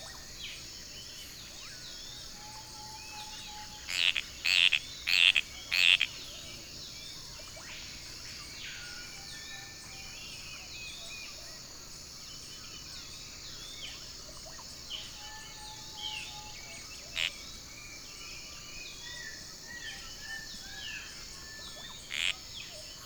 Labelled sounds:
Black-tailed Tityra (Tityra cayana)
- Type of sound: call?